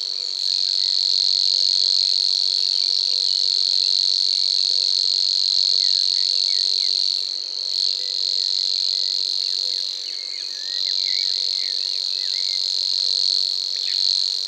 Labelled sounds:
Savi's Warbler (Locustella luscinioides)